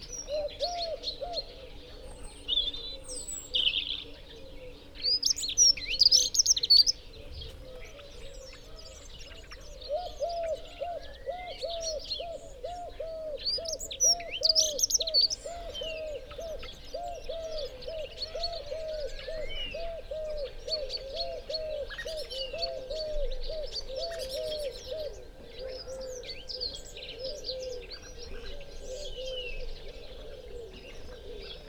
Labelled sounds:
Dunnock (Prunella modularis)